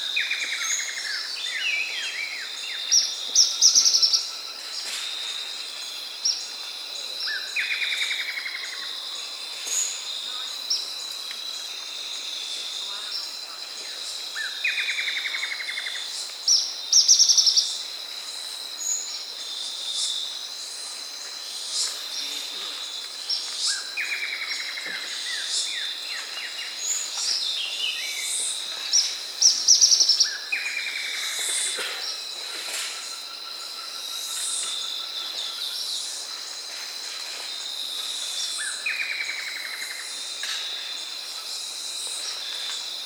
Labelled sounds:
Ornate Flycatcher (Myiotriccus ornatus)